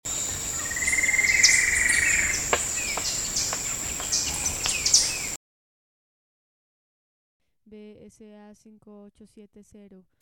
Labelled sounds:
Spot-backed Antwren (Herpsilochmus dorsimaculatus)
- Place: PNN Chiribiquete, cunaré- Amú, Colombia
- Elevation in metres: 350
- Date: 2001-01-02